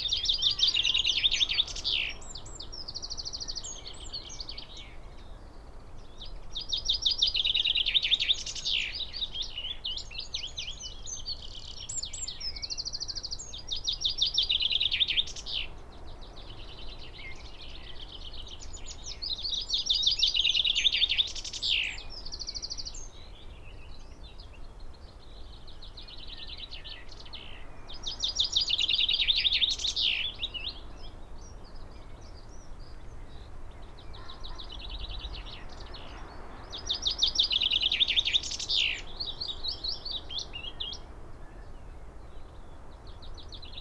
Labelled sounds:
Common Chaffinch (Fringilla coelebs)
- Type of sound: song